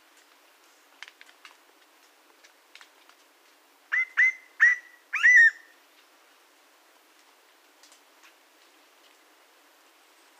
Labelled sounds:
Subtropical Cacique (Cacicus uropygialis)
- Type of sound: call